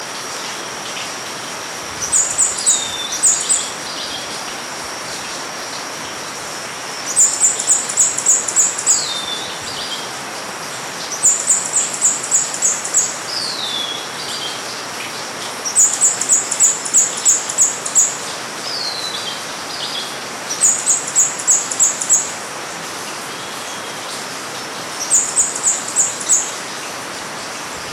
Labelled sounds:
White-chinned Sapphire (Chlorestes cyanus)
- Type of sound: song
- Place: Presa Las Cuevas road, Tachira 700 -, Venezuela
- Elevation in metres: 1100
- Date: 2000-08-01 10:00